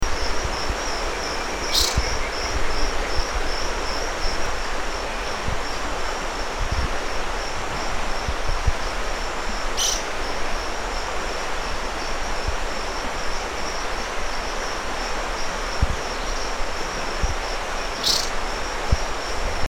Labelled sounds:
Olivaceous Flatbill (Rhynchocyclus olivaceus)
- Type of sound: call
- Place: El canon del Rio Claro, Antioquia, Colombia
- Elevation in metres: 600
- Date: 2008-02-06 06:30
- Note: Re-identified by Dan Lane. Bird was close (10m) but took me a while to id it -never heard a Rhynchocyclus vocalising, so had no clue, initially!